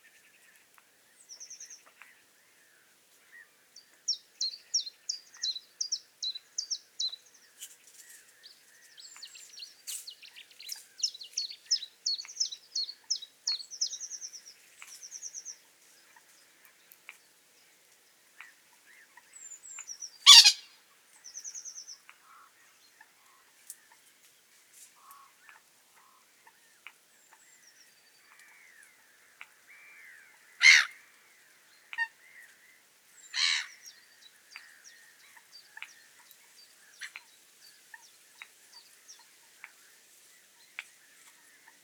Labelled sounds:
Common Moorhen (Gallinula chloropus)
- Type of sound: call